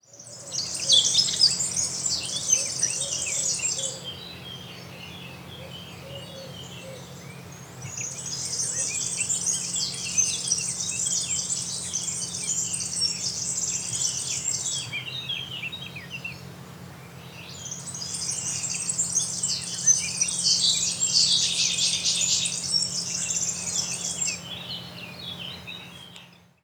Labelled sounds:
European Serin (Serinus serinus)
- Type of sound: song
- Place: Santiago (near Tavira), Tavira, Faro, Portugal
- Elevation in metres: 10
- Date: 2020-05-18 09:01